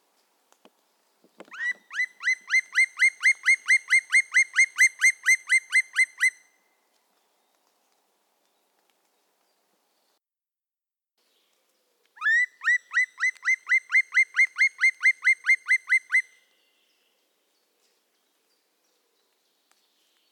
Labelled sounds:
Black Woodpecker (Dryocopus martius)
- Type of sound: call
- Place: Ärtsjöarna, Falun, Sweden
- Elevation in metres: 180
- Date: 2014-06-07 06:00